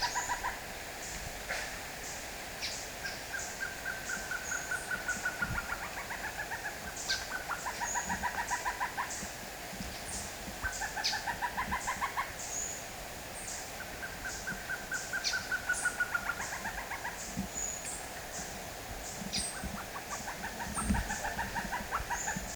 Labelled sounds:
Gartered Trogon (Trogon caligatus)
- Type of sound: song